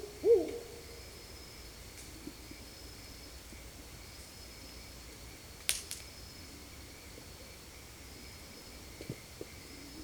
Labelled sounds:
Black-banded Owl (Strix huhula)